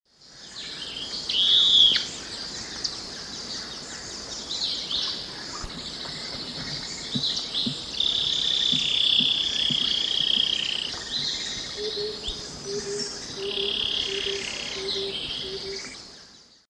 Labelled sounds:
Chestnut-winged Foliage-gleaner (Dendroma erythroptera)
- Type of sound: call, song
- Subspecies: erythroptera
- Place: Sucumbíos: 'La Selva Jungle Lodge', n bank Río Napo, Ecuador
- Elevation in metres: 220